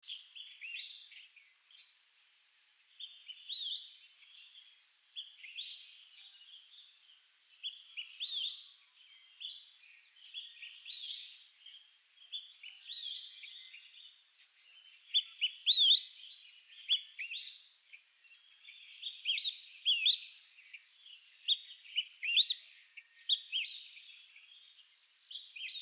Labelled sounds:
Collared Finchbill (Spizixos semitorques)
- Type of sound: song
- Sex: male
- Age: adult
- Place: 天目山, Hang Zhou Shi, Zhe Jiang Sheng, China
- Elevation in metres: 900
- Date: 2018-08-19 8:00